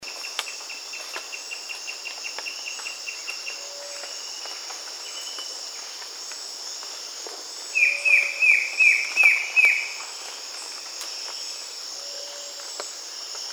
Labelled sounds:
Yellow-billed Jacamar (Galbula albirostris)
- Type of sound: call, song
- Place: SSE Palumeu, Suriname
- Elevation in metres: 170
- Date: 2011-03-14 09:05
- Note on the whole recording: Response to playback from group of five birds in understory of short terra firme forest by river, fern understory and palm growth. First chew notes, followed by rattles